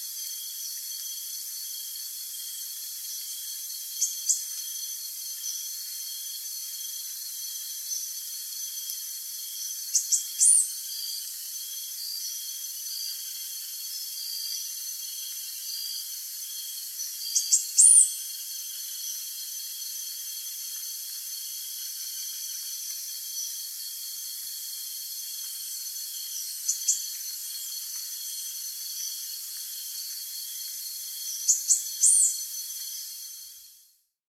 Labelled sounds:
Black-and-gold Tanager (Bangsia melanochlamys)
- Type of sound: call